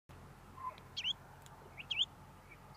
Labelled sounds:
Spotted Redshank (Tringa erythropus)
- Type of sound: call
- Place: Oder-Spree (near Storkow (Mark)), Brandenburg, Germany
- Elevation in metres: 30
- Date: 2018-04-15 05:10